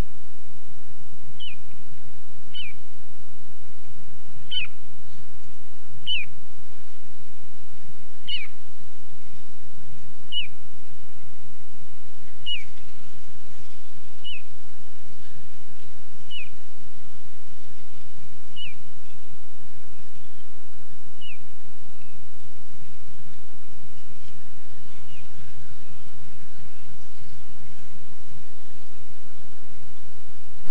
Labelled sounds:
Little Ringed Plover (Charadrius dubius)
- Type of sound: nocturnal flight call